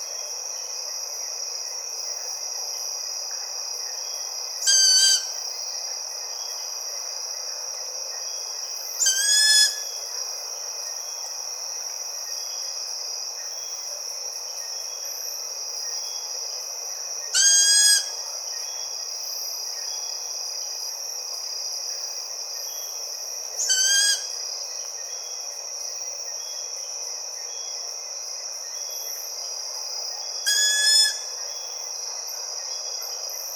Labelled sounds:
Jamaican Owl (Asio grammicus)
- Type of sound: begging call